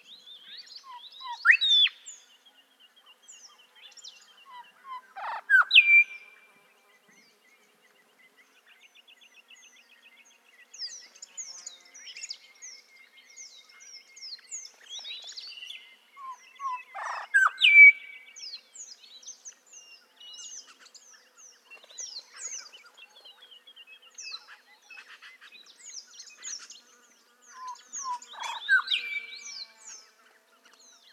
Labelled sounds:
Grey Shrikethrush (Colluricincla harmonica)
- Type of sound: song